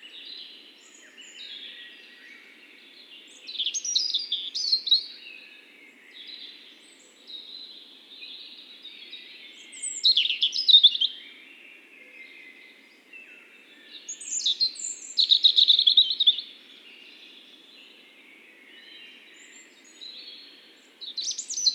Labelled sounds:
European Robin (Erithacus rubecula)
- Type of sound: song